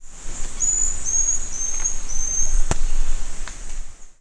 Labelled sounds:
White-tailed Tyrannulet (Mecocerculus poecilocercus)
- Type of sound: call
- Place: San Isidro lodge, Napo, Ecuador
- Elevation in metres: 2200
- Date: 2011-06-11 12:00